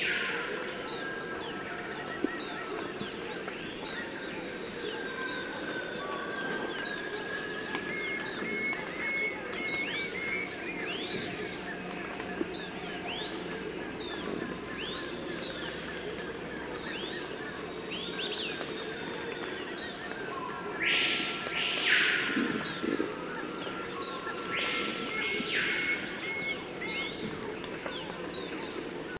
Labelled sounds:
Ringed Woodpecker (Celeus torquatus)
- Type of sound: song